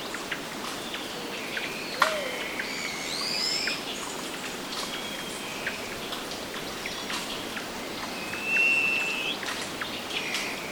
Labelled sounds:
Varied Thrush (Ixoreus naevius)